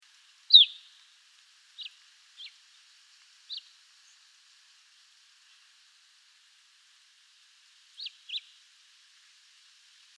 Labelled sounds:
Evening Grosbeak (Hesperiphona vespertina)
- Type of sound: call
- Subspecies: brooksi
- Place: Portal, Arizona, United States
- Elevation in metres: 1400
- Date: 2020-10-17 10:35
- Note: female-plumaged bird, calling perched, 15 m up in dead Arizona Cypress; shape of note looks like Type 1 as illustrated in Pieplow West p. 410 (Pacific NW), which seems less likely than others; (I have very little practice with Evening Grosbeak calls)